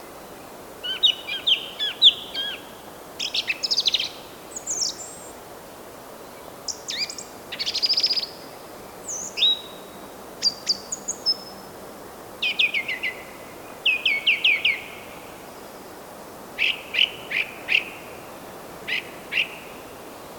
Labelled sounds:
Song Thrush (Turdus philomelos)
- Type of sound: song